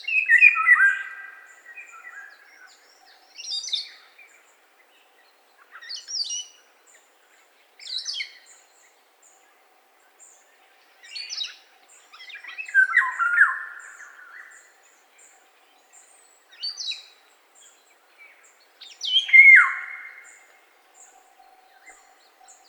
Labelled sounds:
Eurasian Golden Oriole (Oriolus oriolus)